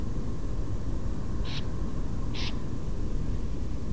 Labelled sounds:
Common Snipe (Gallinago gallinago)
- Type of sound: flight call, nocturnal flight call
- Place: Great Britain (near Hunmanby), North Yorkshire, England, United Kingdom
- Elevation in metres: 60
- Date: 2021-01-23 06:55